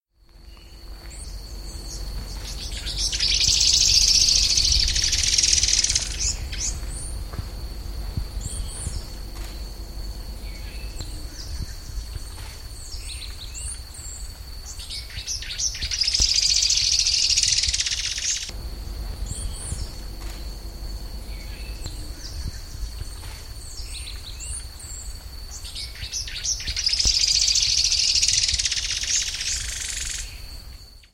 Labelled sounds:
Tepui Brushfinch (Atlapetes personatus)
- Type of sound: call
- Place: La Escalera, Bolívar, Venezuela
- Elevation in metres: 1400
- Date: 2015-02-11 00:00